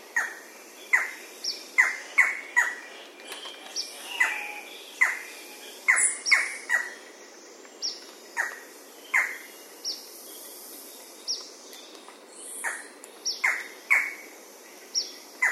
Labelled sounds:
Barred Forest Falcon (Micrastur ruficollis)
- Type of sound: call